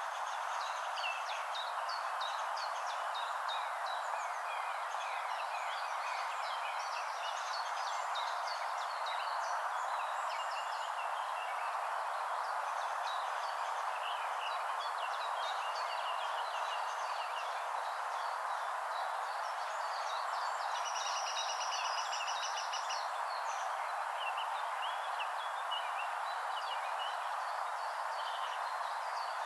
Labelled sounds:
Lesser Spotted Woodpecker (Dryobates minor)
- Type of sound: begging call of chicks